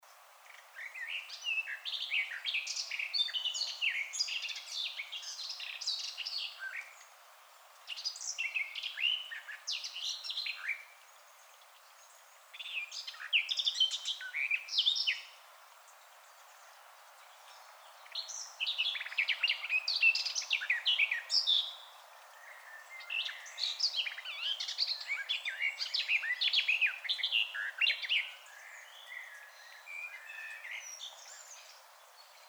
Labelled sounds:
Garden Warbler (Sylvia borin)
- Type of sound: song
- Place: Cottessen, Zuid-Limburg, Netherlands
- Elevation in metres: 159
- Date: 2010-06-13 13:00
- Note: Same individual as XC56271